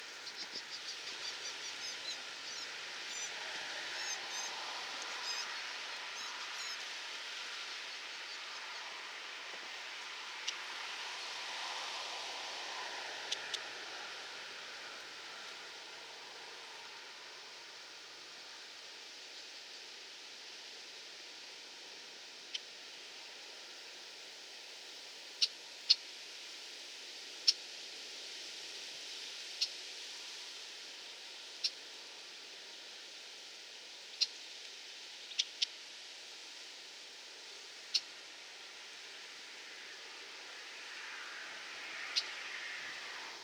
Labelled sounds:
Red-backed Shrike (Lanius collurio)
- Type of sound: begging call, call, "tek" call
- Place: Rõude, Lääne-Nigula Parish, Lääne maakond, Estonia
- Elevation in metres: 10
- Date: 2020-07-06 20:00